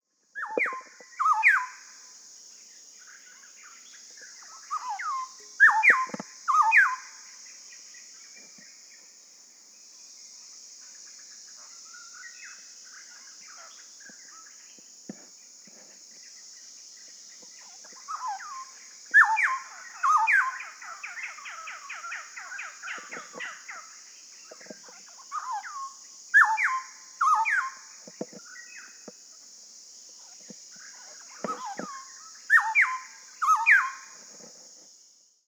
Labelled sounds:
Spotted Thrush-Babbler (Illadopsis turdina)
- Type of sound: duet
- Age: adult
- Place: Chinko Nature Reserve, Rafai, Mbomou, Central African Republic
- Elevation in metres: 700
- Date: 2021-09-12 11:00